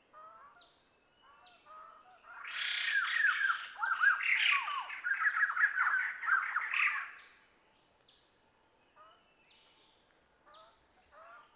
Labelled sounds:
White-crested Laughingthrush (Garrulax leucolophus)